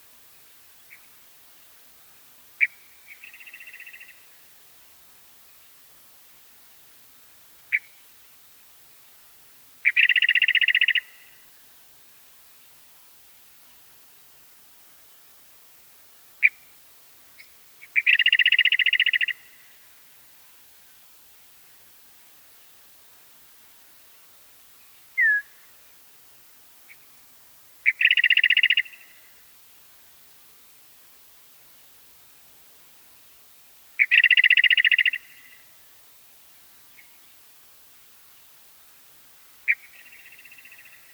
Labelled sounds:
Western Meadowlark (Sturnella neglecta)
- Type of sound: call